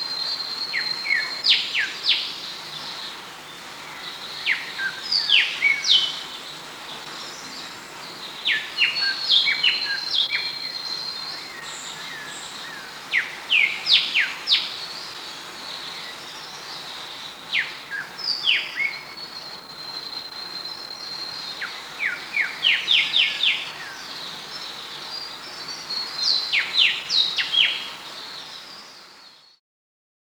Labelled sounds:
Bornean Whistler (Pachycephala hypoxantha)
- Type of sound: song